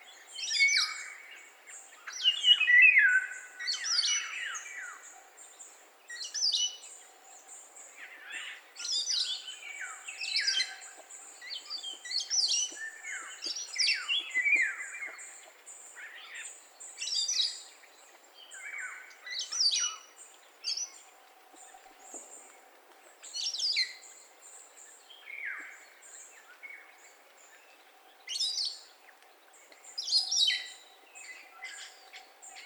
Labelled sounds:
Eurasian Golden Oriole (Oriolus oriolus)